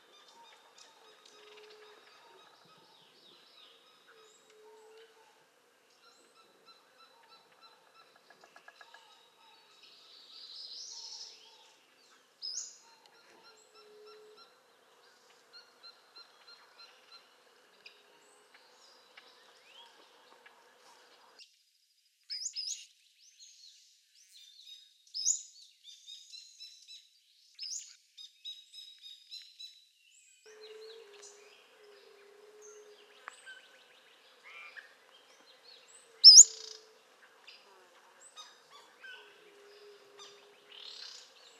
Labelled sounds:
Pacific-slope Flycatcher (Empidonax difficilis)
- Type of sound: call